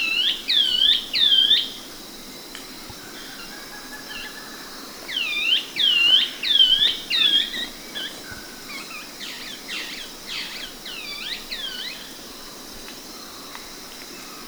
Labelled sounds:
Band-tailed Antwren (Myrmotherula urosticta)
- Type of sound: canto